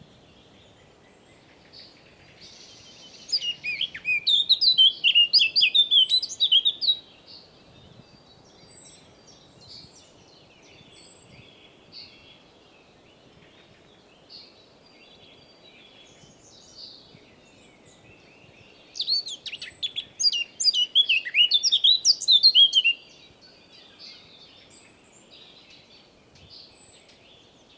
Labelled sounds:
Eurasian Blackcap (Sylvia atricapilla)
- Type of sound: song
- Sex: male
- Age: adult
- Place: Gmina Góra (near Radosław), Góra County, Lower Silesian Voivodeship, Poland
- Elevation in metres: 90
- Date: 2023-04-16 19:21
- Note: Edge of mixed forest. No edit